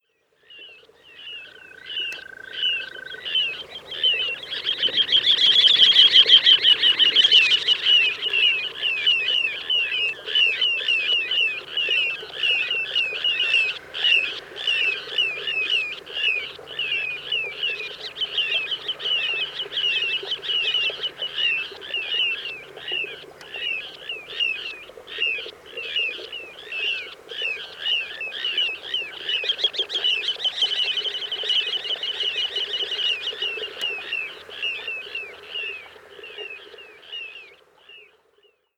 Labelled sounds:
Little Ringed Plover (Charadrius dubius)
- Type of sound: flight call, song
- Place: Italy Vo' Pindemonte, Isola della Scala, Verona, Veneto, Italy
- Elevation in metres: 30
- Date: 2012-05-09 09:30